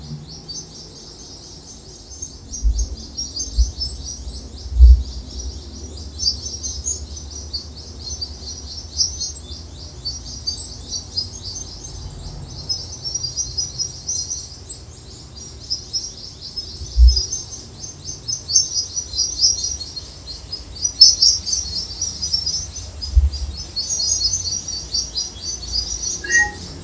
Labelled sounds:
Dusky Munia (Lonchura fuscans)
- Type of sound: call
- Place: Stapok area of Batu Kawa, Bahagian Kuching, Sarawak, Malaysia
- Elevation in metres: 20
- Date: 2018-11-02 12:02
- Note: Several birds seen in a shrub, from their behavior, it was identified as dusky munias (Lonchura fuscans), since they were skulking in the bush. They were of quite some distance away from recorder